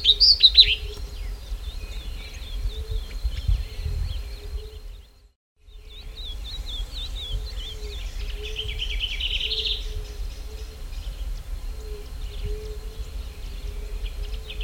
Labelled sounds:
Two-banded Warbler (Myiothlypis bivittata)
- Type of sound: duet